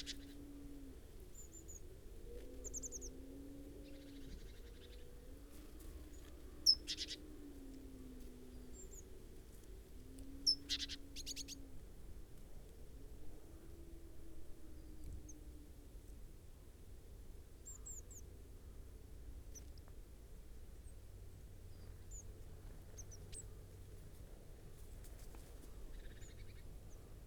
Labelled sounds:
Great Tit (Parus major)
- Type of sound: call